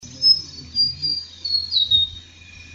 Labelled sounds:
Large-billed Leaf Warbler (Phylloscopus magnirostris)
- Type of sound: song
- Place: Yichang Shi, Hubei Sheng, Hou He, China
- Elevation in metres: 1100
- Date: 2017-06-02 10:00
- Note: not far from another bird in record482750, but at higher altitude